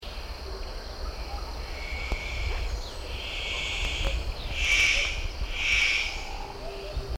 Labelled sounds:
Greater Lophorina (Lophorina superba)
- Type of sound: song
- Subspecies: superba
- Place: "Ambua Lodge" area, Southern Highlands Province, Papua New Guinea
- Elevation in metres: 1880
- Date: 1996-08-12